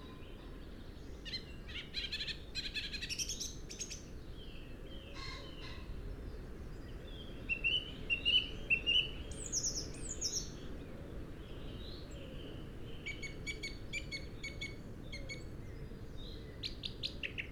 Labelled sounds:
Song Thrush (Turdus philomelos)
- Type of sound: song